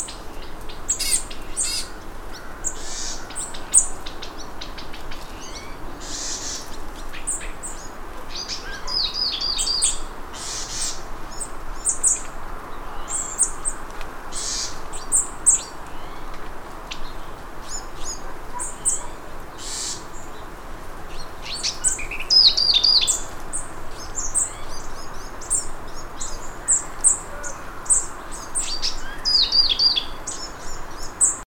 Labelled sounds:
Bewick's Wren (Thryomanes bewickii)
- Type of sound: call